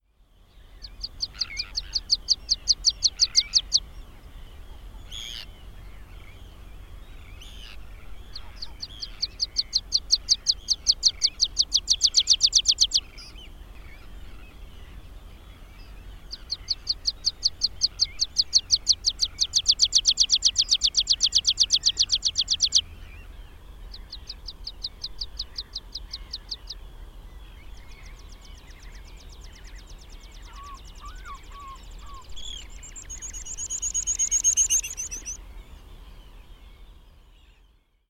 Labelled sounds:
Meadow Pipit (Anthus pratensis)
- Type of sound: song
- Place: Groomsport, Ards and North Down, Northern Ireland, United Kingdom
- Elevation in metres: 0
- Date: 2021-07-14 07:00